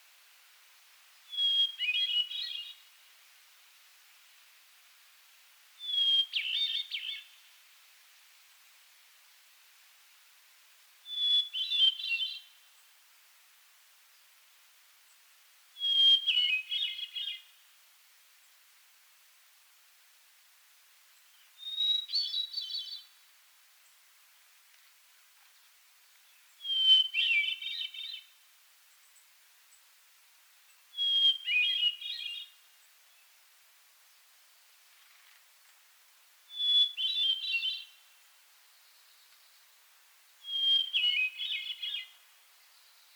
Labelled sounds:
Hermit Thrush (Catharus guttatus)
- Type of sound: song